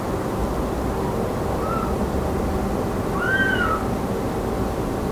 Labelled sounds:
Little Owl (Athene noctua)
- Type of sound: anthropogenic:
- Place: Great Britain (near Shirley), West Midlands, England, United Kingdom
- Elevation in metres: 130
- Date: 2021-07-02 01:00